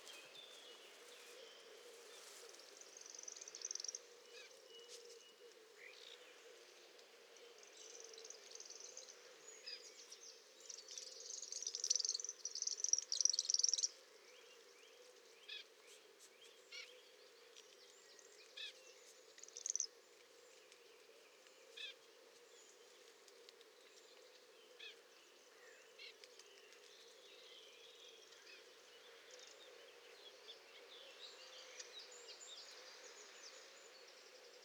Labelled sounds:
Common Grasshopper Warbler (Locustella naevia)